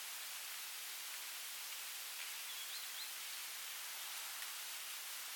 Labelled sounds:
Green Sandpiper (Tringa ochropus)
- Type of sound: flight call, nocturnal flight call, nfc
- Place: Kalmthout, Antwerpen, Vlaanderen, Belgium
- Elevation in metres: 30
- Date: 2019-08-03 02:00